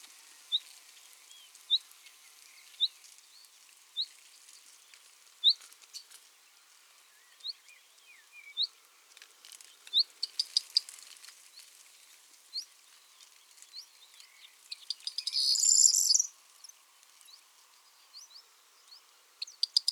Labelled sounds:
Bluethroat (Luscinia svecica)
- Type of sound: alarm call, call, song
- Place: Les Fosses, Deux-Sèvres, Nouvelle-Aquitaine, France
- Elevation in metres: 60
- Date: 2019-05-05 09:00